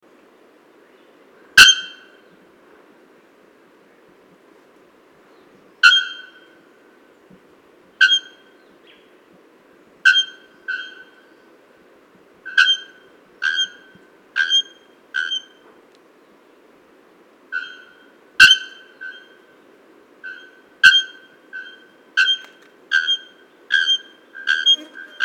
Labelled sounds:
Bare-throated Bellbird (Procnias nudicollis)
- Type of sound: Song?
- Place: trail between Hotel Donati and Hotel Simon, Itatiaia NP, RJ, Brazil
- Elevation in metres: 1200
- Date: 2010-09-02 09:56
- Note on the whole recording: Bird seen, all white male. Bigger than I thought it would be, great bird indeed!